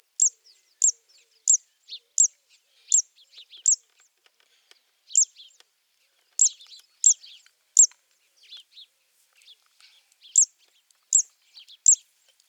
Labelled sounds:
Zitting Cisticola (Cisticola juncidis)
- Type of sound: song
- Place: Wetteraukreis (near Reichelsheim (Wetterau)), Darmstadt, Hessen, Germany
- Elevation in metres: 120
- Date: 2019-07-07 11:30
- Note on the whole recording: Same bird as in xc485273 and xc485274, resp. Song delivered from perch first, song flight from approx. 0:55